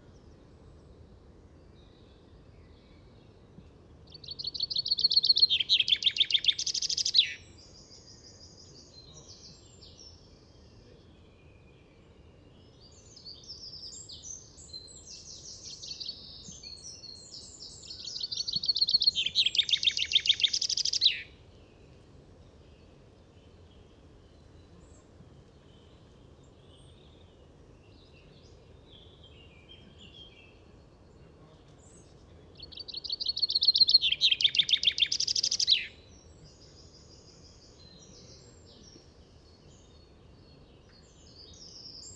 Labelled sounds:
Common Chaffinch (Fringilla coelebs)
- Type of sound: song